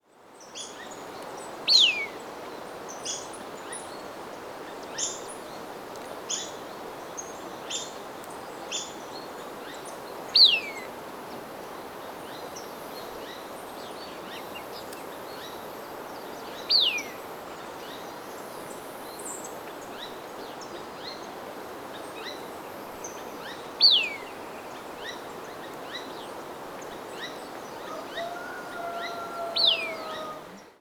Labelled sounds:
Mountain Elaenia (Elaenia frantzii)
- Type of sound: song
- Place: Reserva San Rafael, Vereda La Aguadita, Fusafasugá, Cundinamarca, Colombia
- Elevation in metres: 2000
- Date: 2015-05-09 13:14
- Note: One bird singing in low shrubs near to secondary forest. Distance: 20 m to mic. ID accurancy: 100%. Habitat: Secondary montane forest. Code: 150509_2394. TASCAM DR 100 MKII with internal mic